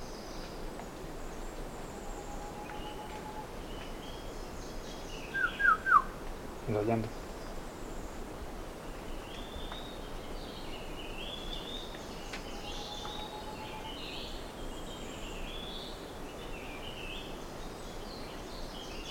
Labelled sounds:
Moustached Antpitta (Grallaria alleni)
- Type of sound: song